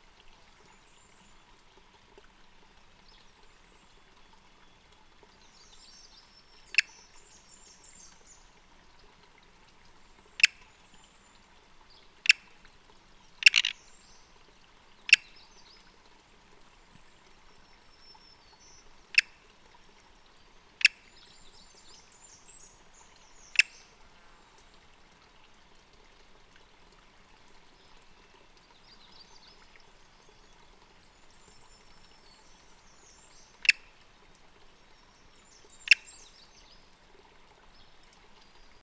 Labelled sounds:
Black-backed Woodpecker (Picoides arcticus)
- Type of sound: call